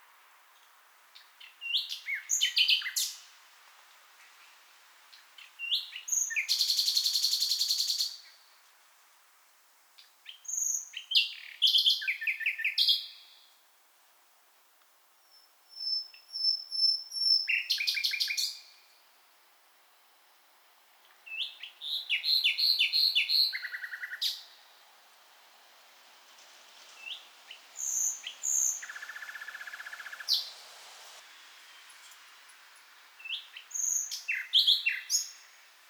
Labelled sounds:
Common Nightingale (Luscinia megarhynchos)
- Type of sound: song